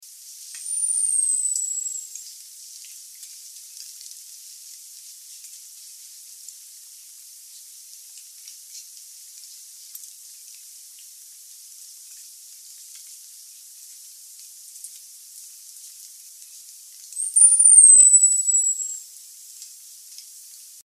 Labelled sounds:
Green-and-black Fruiteater (Pipreola riefferii)
- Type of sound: song
- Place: Pico Humboldt Trail, Mérida, Venezuela
- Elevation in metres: 2500
- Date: 2009-02-07